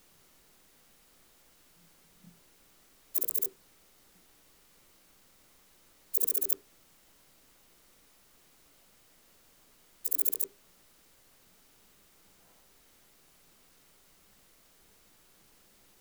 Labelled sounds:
Graceful Bush-cricket (Pachytrachis gracilis)
- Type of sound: calling song